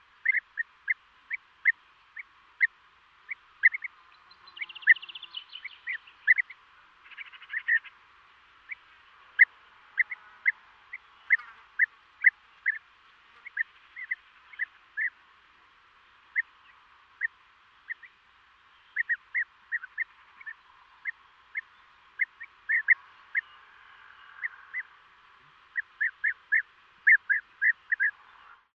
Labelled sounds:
European Bee-eater (Merops apiaster)
- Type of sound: call